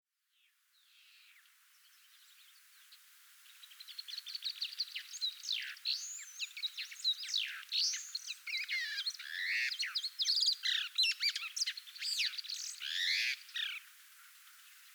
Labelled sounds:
Long-tailed Meadowlark (Leistes loyca)
- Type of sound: call, duet, song
- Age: adult
- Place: Cerro Manquehue, Chile
- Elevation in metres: 1500
- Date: 2020-09-15 11:30